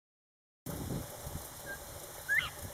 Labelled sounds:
Northern Bobwhite (Colinus virginianus)
- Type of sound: song
- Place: García, Nuevo León, Mexico
- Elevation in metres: 700
- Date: 2017-06-25 09:00